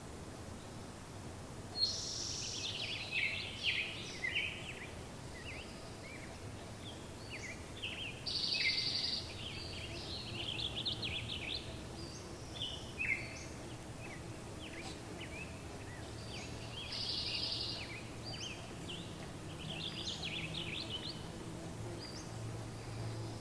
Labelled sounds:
Black-headed Grosbeak (Pheucticus melanocephalus)